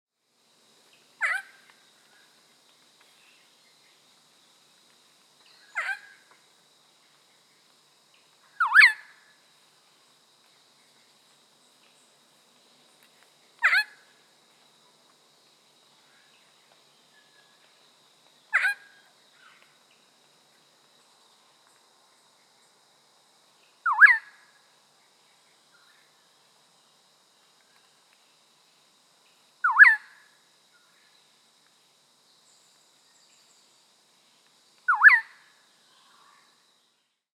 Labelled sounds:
Hornbill Friarbird (Philemon yorki)
- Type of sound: call
- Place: Mona Mona, Mareeba Shire, Queensland, Australia
- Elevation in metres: 460
- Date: 2023-02-09 08:00